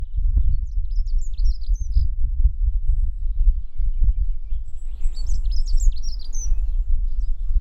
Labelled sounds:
Dunnock (Prunella modularis)
- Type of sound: song
- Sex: male
- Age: adult
- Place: Plévin, Côtes-d'Armor, Bretagne, France
- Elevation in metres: 190
- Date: 2020-05-16 10:00